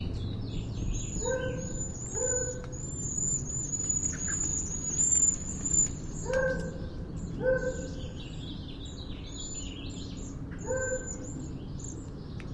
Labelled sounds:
Cedar Waxwing (Bombycilla cedrorum)
- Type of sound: call
- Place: Lomas de Bezares Miguel Hidalgo Mexico city, Mexico
- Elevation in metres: 2500
- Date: 2016-05-01 08:00